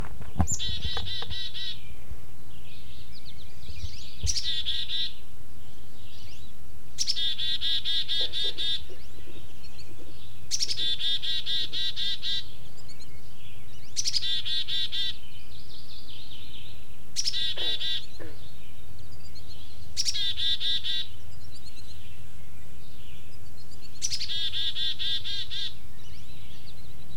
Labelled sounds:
Black-capped Chickadee (Poecile atricapillus)
- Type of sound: call, song
- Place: Five Houses Road, Corner Marsh, Canada
- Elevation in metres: 40
- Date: 2020-06-20 05:49